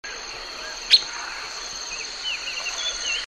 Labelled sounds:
Black-necked Weaver (Ploceus nigricollis)
- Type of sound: call
- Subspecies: nigricollis
- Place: wetland NE of Lk Mburo NP, Uganda
- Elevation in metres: 1335
- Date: 2015-09-12 07:23